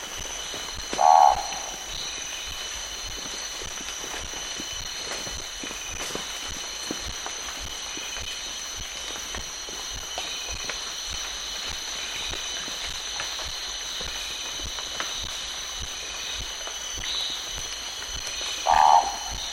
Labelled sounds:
Moluccan Scops Owl (Otus magicus)
- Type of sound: song
- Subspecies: leucospilus
- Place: Weda, Central Halmahera, North Maluku, Indonesia
- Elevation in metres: 80
- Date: 2014-09-23 05:30